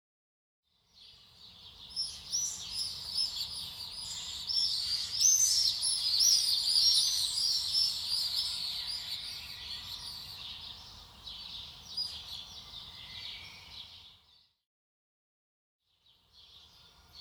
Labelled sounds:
Pallid Swift (Apus pallidus)
- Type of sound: call, duet
- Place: Córdoba, Córdoba, Andalucía, Spain
- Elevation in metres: 130
- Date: 2021-05-10